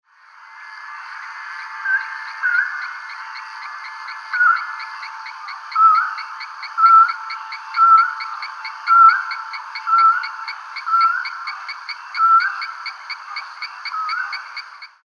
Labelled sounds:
Short-tailed Nighthawk (Lurocalis semitorquatus)
- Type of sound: song
- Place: Reserva Arroyo Blanco, Amambay, Paraguay
- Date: 2000-10-27